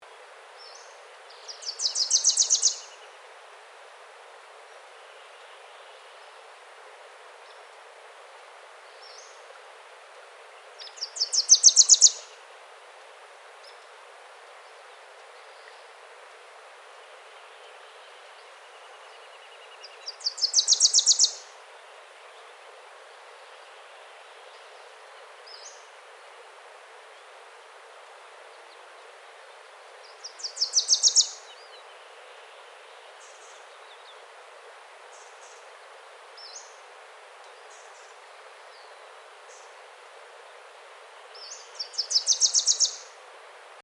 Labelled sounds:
Wilson's Warbler (Cardellina pusilla)
- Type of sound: song
- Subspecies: chryseola
- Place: Carmel, Monterey, California, United States
- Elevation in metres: 100
- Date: 2013-06-11 10:00